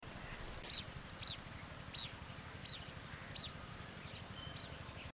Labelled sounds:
Richard's Pipit (Anthus richardi)
- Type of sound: call
- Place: India Baga Fields, Goa, India
- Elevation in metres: 3
- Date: 2010-01-06